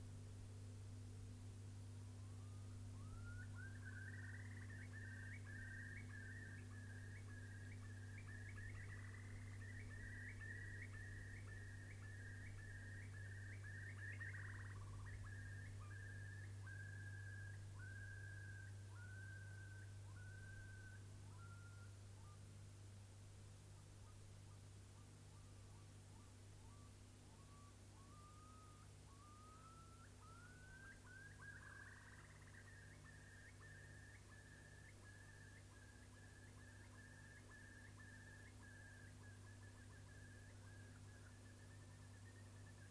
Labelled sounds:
Eurasian Curlew (Numenius arquata)
- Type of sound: call, song
- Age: adult
- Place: Rùm, Highland Council, Scotland, United Kingdom
- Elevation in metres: 10
- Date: 2021-04-24 23:17